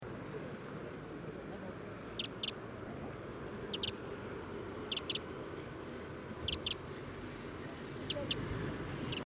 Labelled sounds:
Eurasian Wren (Troglodytes troglodytes)
- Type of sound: call
- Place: Sela pass area, Arrunachal Pradesh, India
- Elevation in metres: 4000
- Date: 2019-04-25 10:00